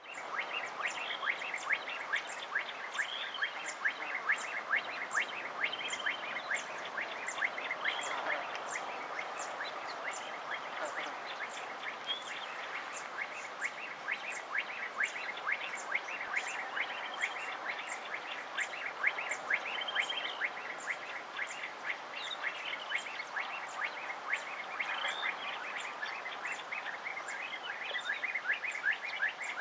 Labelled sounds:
Stone Partridge (Ptilopachus petrosus)
- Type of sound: song
- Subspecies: petrosus
- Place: Réserve naturelle de Popenguine, Thiès, Senegal
- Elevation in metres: 40
- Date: 2019-09-15 10:00